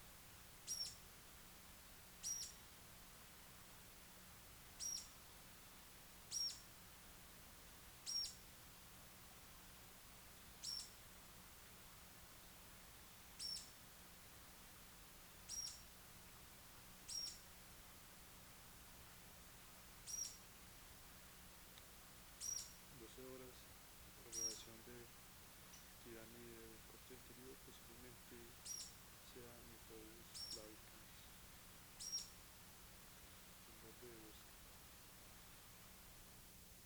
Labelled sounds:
Rufous-breasted Flycatcher (Leptopogon rufipectus)
- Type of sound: song